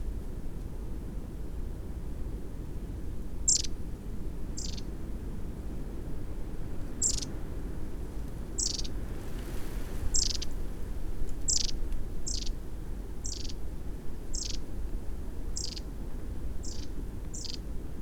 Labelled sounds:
Long-tailed Tit (Aegithalos caudatus)
- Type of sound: call